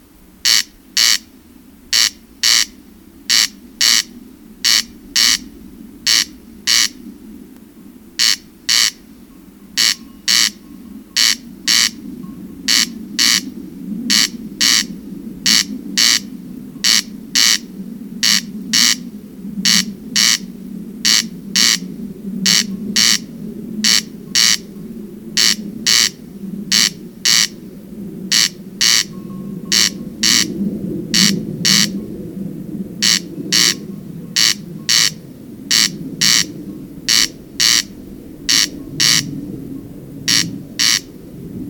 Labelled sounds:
Corn Crake (Crex crex)
- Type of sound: song